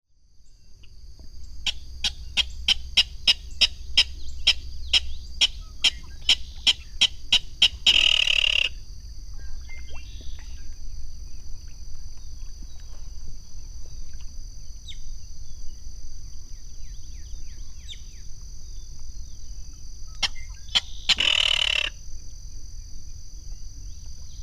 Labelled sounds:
King Rail (Rallus elegans)
- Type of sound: call
- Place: Ochopee, Collier County, Florida, United States
- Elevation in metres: 0
- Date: 2022-02-26 08:07
- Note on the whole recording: kek-burr, spontaneous vocalizations, same individual initially heard making the grating tek calls, then after a pause switched to this call, which went on for some 15 minutes